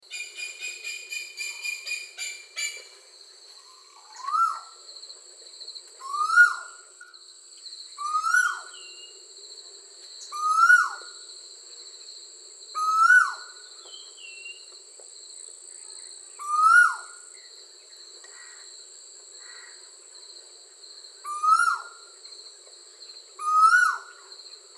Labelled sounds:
Asian Koel (Eudynamys scolopaceus)
- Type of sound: call, song
- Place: Aldona, North Goa, Goa, India
- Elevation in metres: 0
- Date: 2012-09-12 08:20